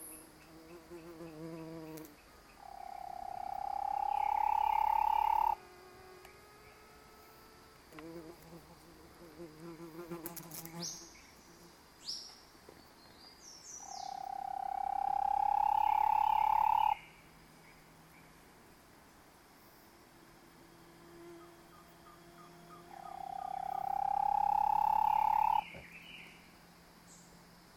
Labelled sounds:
White-breasted Tapaculo (Eleoscytalopus indigoticus)
- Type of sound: song